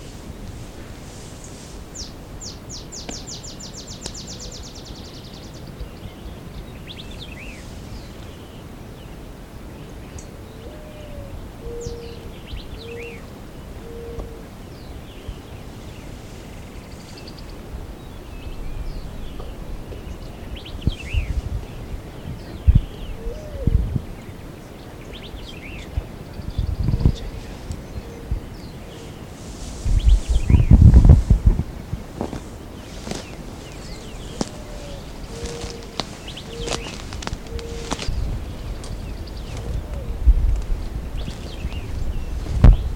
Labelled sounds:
White-eyed Vireo (Vireo griseus)
- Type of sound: song